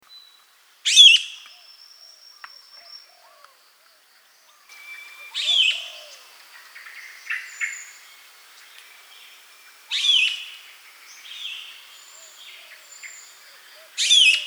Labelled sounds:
Javan Cuckooshrike (Coracina javensis)
- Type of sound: call
- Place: Bali Barat NP, Gerokgak, Kabupaten Buleleng, Bali, Indonesia
- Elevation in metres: 40
- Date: 2017-08-25 06:43